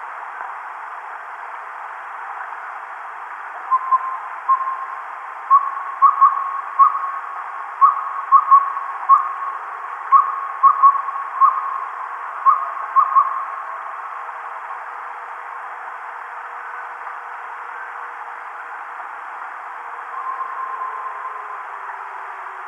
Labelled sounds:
Collared Owlet (Taenioptynx brodiei)
- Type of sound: song